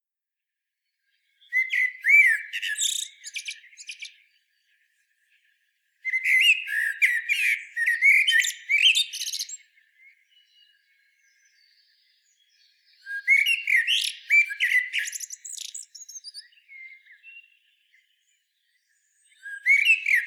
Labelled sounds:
Common Blackbird (Turdus merula)
- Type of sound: song
- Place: Recklinghausen, Ruhrgebiet, Nordrhein-Westfalen, Germany
- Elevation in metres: 50
- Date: 2016-05-01 17:19